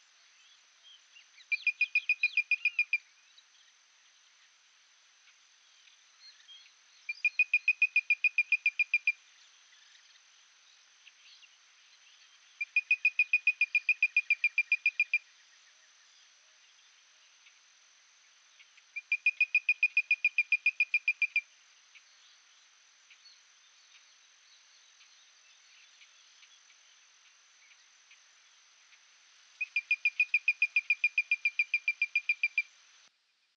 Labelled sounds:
Olive-crowned Crescentchest (Melanopareia maximiliani)
- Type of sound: song